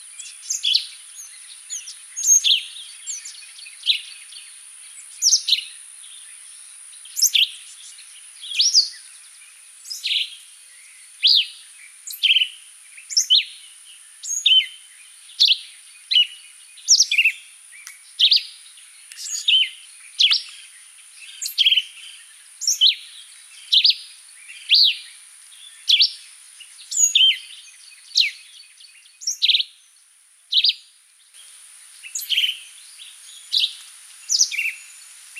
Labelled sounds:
Yellow-green Vireo (Vireo flavoviridis)
- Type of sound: call
- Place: United States Sabal Palm Sanctuary, Cameron, Texas, United States
- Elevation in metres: 10
- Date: 2011-07-02 09:25